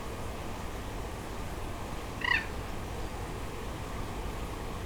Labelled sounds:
Common Moorhen (Gallinula chloropus)
- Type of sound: flight call, nocturnal flight call
- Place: Great Britain (near Winchester), Hampshire, England, United Kingdom
- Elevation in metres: 40
- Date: 2020-06-21 23:47